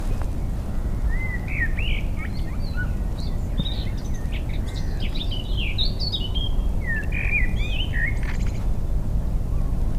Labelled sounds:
Common Blackbird (Turdus merula)
- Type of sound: song
- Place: 's-Gravenzande, Westland, Zuid-Holland, Netherlands
- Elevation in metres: 0
- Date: 2021-06-11 22:02